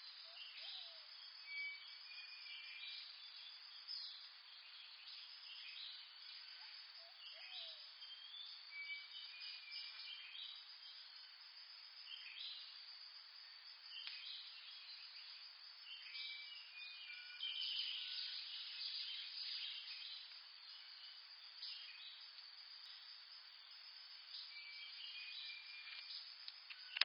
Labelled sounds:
Pavonine Cuckoo (Dromococcyx pavoninus)
- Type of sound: song